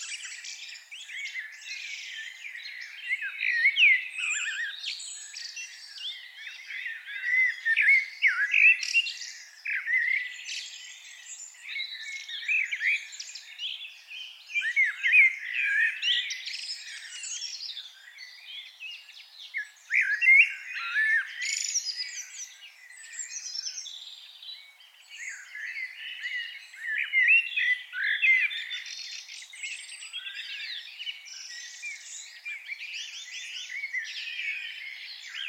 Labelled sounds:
Common Blackbird (Turdus merula)
- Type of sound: song